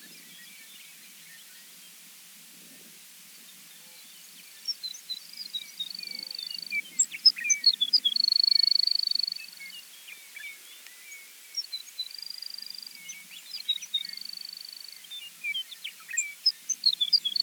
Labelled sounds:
Baird's Sparrow (Centronyx bairdii)
- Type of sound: song